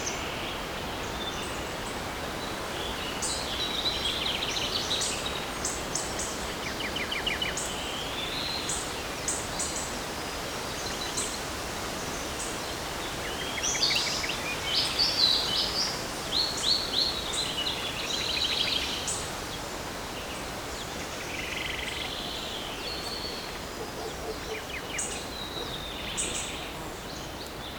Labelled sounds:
Hawfinch (Coccothraustes coccothraustes)
- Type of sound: call